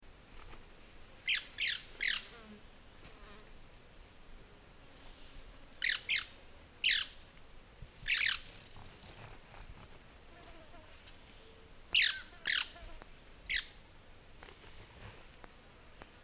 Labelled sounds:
White-bearded Manakin (Manacus manacus)
- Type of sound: call
- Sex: female
- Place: Reserva Ecológica dos Petroleiros, Tinguá, Nova Iguaçu, RJ, Brazil
- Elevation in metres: 140
- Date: 2015-08-05 10:30
- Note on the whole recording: Were three individuals (seemingly females)